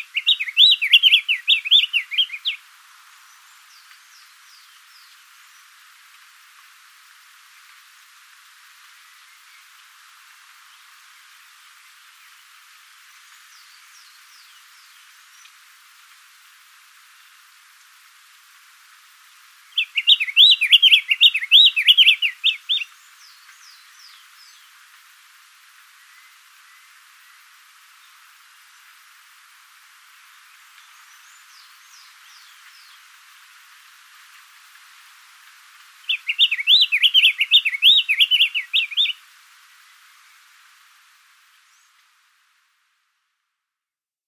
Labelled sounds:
Diademed Tanager (Stephanophorus diadematus)